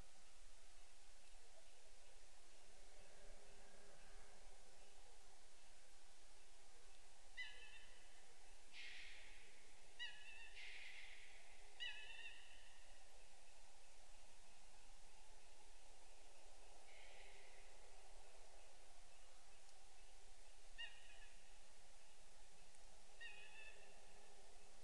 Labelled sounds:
Eurasian Coot (Fulica atra)
- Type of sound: nocturnal flight call